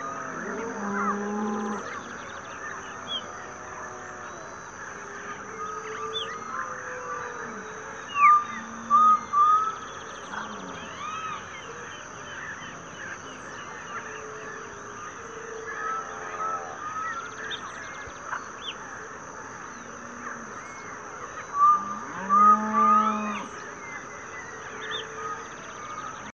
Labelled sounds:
Undulated Tinamou (Crypturellus undulatus)
- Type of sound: call